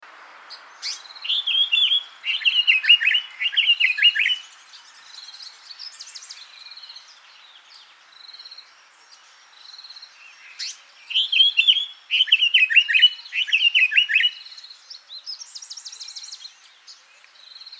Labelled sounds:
African Paradise Flycatcher (Terpsiphone viridis)
- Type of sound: song
- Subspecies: granti
- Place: Kruger's Camping, Thaba Chweu Local Municipality, Ehlanzeni, Mpumalanga, South Africa
- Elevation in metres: 1300
- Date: 2019-10-31 05:58